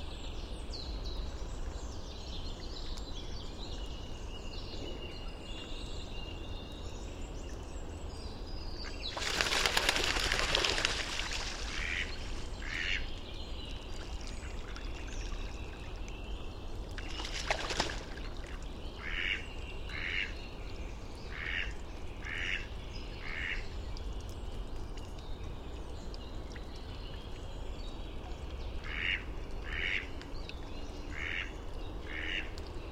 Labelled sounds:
Mallard (Anas platyrhynchos)
- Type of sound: call